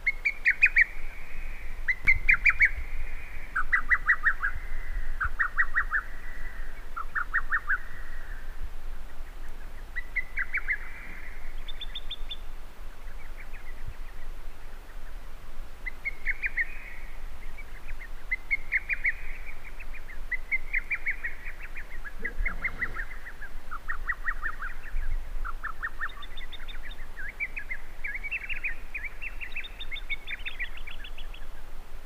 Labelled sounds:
Lesser Cuckoo (Cuculus poliocephalus)
- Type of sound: song